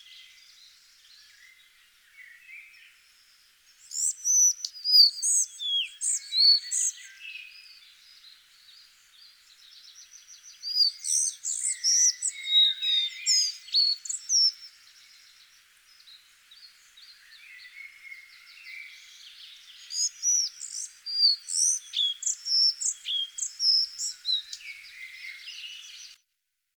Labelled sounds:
Collared Flycatcher (Ficedula albicollis)
- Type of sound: Song